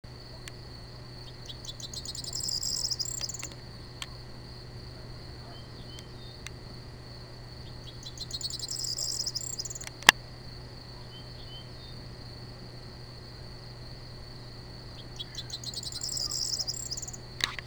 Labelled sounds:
Corn Bunting (Emberiza calandra)
- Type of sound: song
- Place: Donske, Ukraine
- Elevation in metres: 280
- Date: 2018-05-04 18:00
- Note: forest-belts